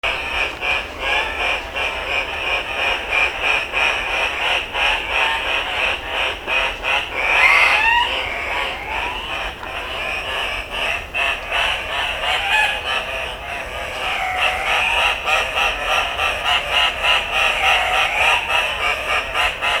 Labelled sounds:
Andean Cock-of-the-rock (Rupicola peruvianus)
- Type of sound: call, song
- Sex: male
- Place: Parque Nacional Natural Cueva de los Guácharos, Colombia
- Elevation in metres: 2000
- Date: 2013-09-24 16:13